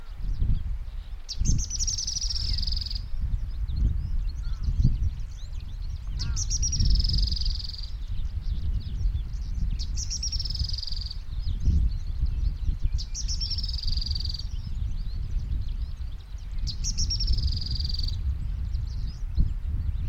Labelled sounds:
Namaqua Warbler (Phragmacia substriata)
- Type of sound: call
- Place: Cradock, Eastern Cape, South Africa
- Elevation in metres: 950
- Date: 2014-08-10 11:00